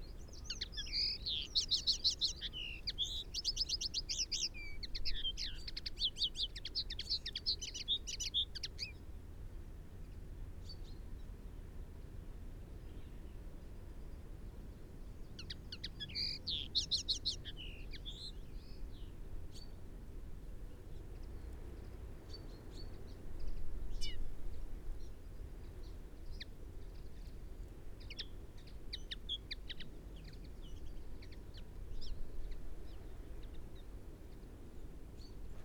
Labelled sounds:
Common Linnet (Linaria cannabina)
- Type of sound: song